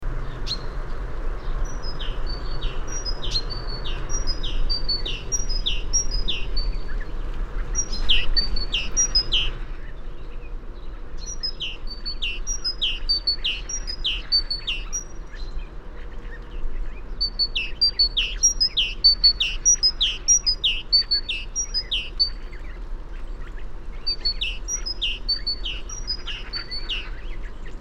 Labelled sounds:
Great Tit (Parus major)
- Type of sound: song
- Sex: male
- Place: Til-Châtel, Côte-d'Or, Burgundy, France
- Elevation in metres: 260
- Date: 2019-01-27 11:00